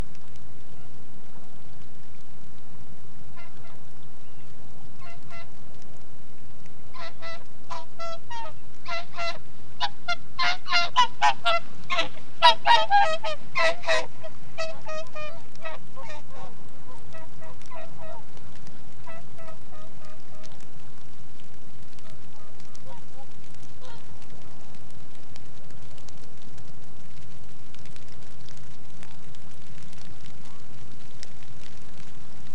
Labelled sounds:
Whooper Swan (Cygnus cygnus)
- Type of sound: nocturnal flight call
- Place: Carne, Wexford, County Wexford, Ireland
- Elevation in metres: 0
- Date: 2022-12-05 02:00